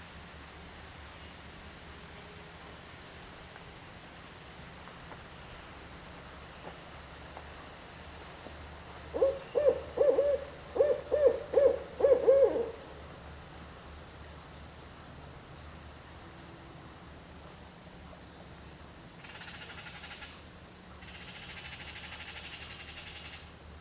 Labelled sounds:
Barred Owl (Strix varia)
- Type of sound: call